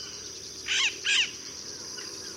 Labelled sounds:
Blue-crowned Parakeet (Thectocercus acuticaudatus)
- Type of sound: call
- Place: Samaipata, Santa Cruz, Bolivia
- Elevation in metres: 1700
- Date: 2015-05-03 10:30